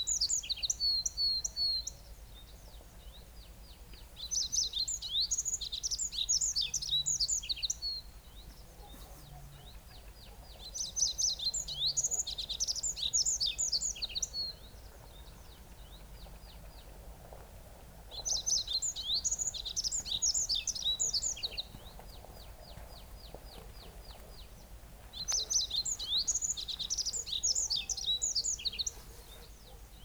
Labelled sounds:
Olive-backed Pipit (Anthus hodgsoni)
- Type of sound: song